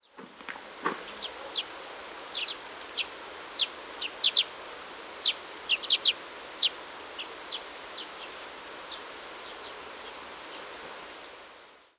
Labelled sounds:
Common Redpoll (Acanthis flammea)
- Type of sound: flight call
- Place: Sandvika, Lierne, Trøndelag, Norway
- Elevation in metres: 480
- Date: 2021-10-22 13:55